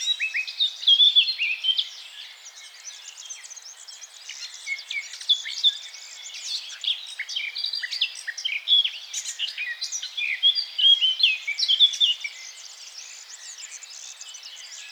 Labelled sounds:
Eurasian Blackcap (Sylvia atricapilla)
- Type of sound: song